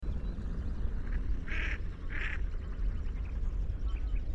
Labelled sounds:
Common Pochard (Aythya ferina)
- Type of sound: flight call
- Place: Dune reserve near Castricum, Noord-Holland, Netherlands
- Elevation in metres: 0
- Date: 2009-04-17 06:32
- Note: Calls of (one of a) pair, right after taking off